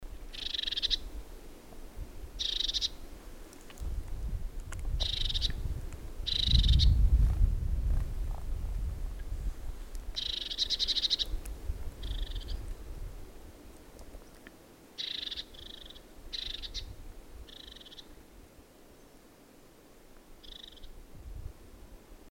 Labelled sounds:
African Blue Tit (Cyanistes teneriffae)
- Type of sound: alarm call
- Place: Comarca Centro (near Artenara), Las Palmas, Canarias, Spain
- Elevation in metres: 1200
- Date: 2015-11-07 14:00
- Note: Curious pair, and alarming for me